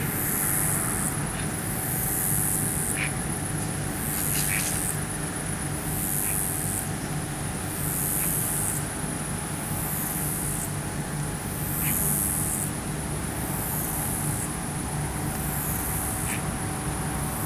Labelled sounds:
Purple Heron (Ardea purpurea)
- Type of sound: nocturnal flight call
- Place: Saint-Vincent-sur-Jard, Vendée, Pays de la Loire, France
- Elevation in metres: 10
- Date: 2020-08-03 22:40
- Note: SM4 High pass filter 220 Hz Pre-Amp 26 dB Gain 16 dB